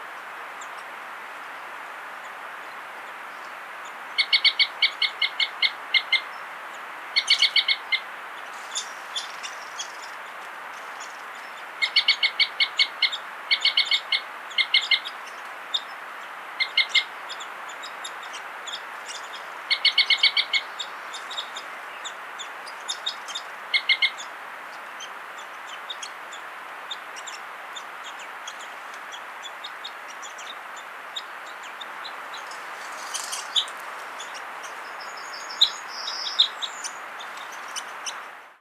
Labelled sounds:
Red Crossbill (Loxia curvirostra)
- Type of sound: flight call